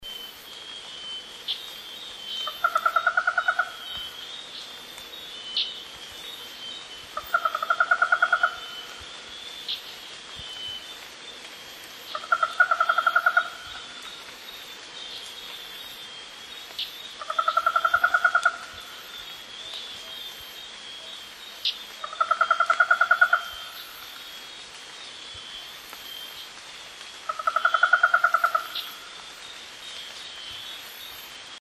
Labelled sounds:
Flores Scops Owl (Otus alfredi)
- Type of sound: call
- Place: Danau Rana Mese, Flores, Indonesia
- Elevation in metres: 1290
- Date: 2009-09-07 18:10